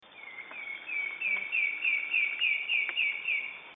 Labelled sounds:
Sooty Antbird (Percnostola fortis)
- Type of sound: song
- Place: Ome Ecological Station, Purite River, Amazonas dep. 70 Km N of Leticia, Colombia
- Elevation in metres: 110
- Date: 2009-08-12 06:20